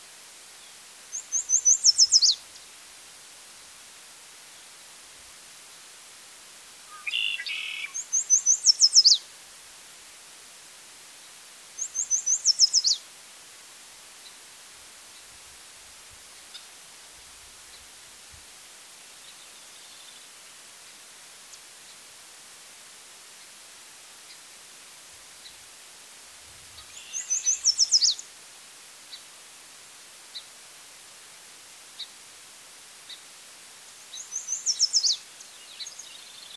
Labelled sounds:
American Yellow Warbler (Setophaga aestiva)
- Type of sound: song